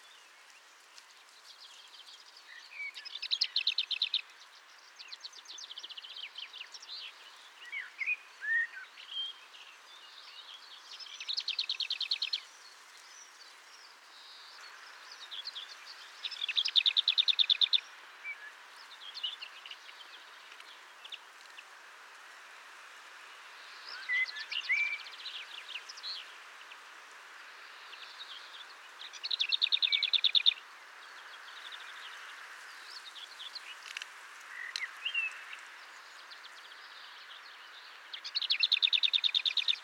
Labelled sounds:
Lesser Whitethroat (Curruca curruca)
- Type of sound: song